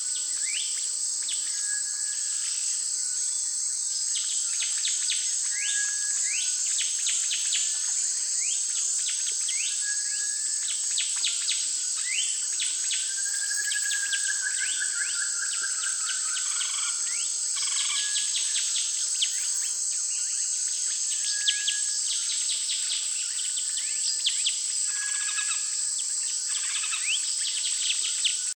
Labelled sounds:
Yellow-green Grosbeak (Caryothraustes canadensis)